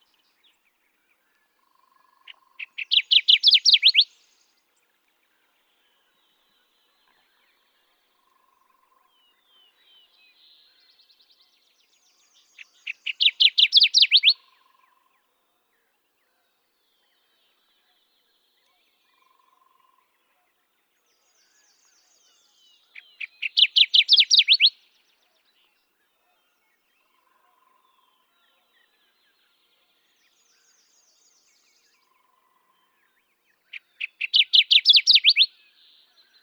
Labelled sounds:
Kirtland's Warbler (Setophaga kirtlandii)
- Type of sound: song